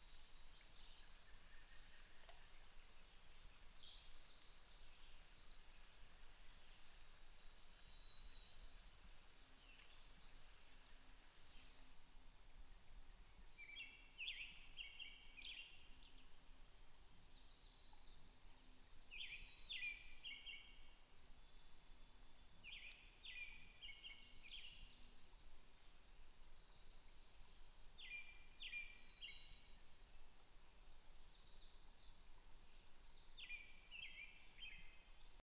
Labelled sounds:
Bay-breasted Warbler (Setophaga castanea)
- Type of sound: song